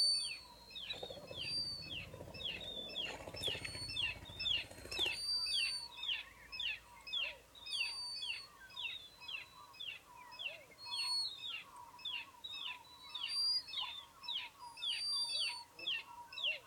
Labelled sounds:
Black Guillemot (Cepphus grylle)